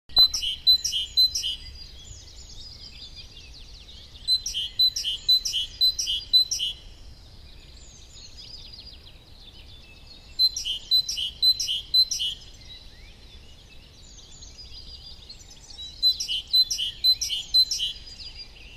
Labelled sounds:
Great Tit (Parus major)
- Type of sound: song
- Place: Müggelspree-Löcknitzer Wald- und Seengebiet (near Spreenhagen), Brandenburg, Germany
- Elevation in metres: 40
- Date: 2014-04-20 05:40